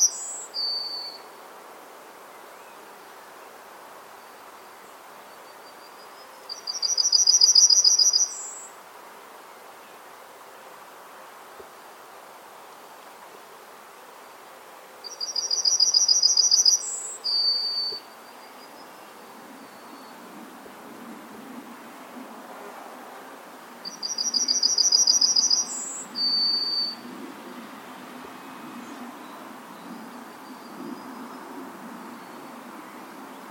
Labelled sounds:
Yellowhammer (Emberiza citrinella)
- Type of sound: song